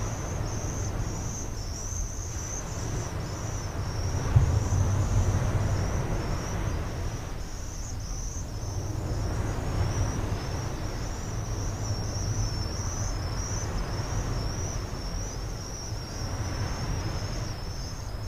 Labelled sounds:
White-rumped Swift (Apus caffer)